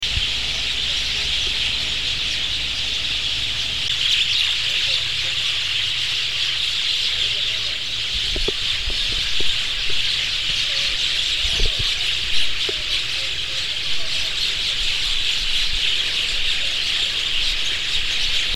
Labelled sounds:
Jungle Myna (Acridotheres fuscus)
- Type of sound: call
- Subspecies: mahrattensis
- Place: Masinagudi, Tamil Nadu, India
- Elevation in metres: 950
- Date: 2010-01-23 18:30
- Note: big noisy flock at night roost